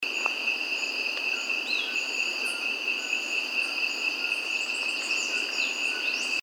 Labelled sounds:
Grey-crowned Flatbill (Tolmomyias poliocephalus)
- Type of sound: call
- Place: Brownsberg, Suriname
- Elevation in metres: 460
- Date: 2011-03-18 07:25
- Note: Single natural call from a bird in an Inga, about 12m up